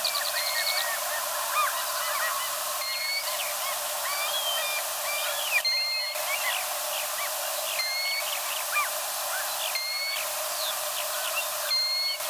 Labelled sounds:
Eurasian Skylark (Alauda arvensis)
- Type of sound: song